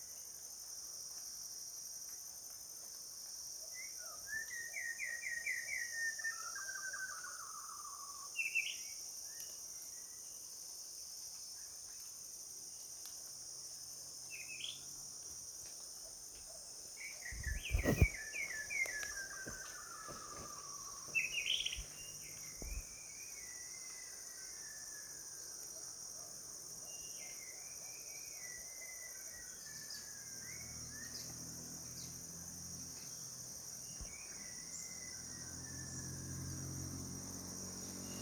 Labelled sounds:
White-browed Shama (Copsychus luzoniensis)
- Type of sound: song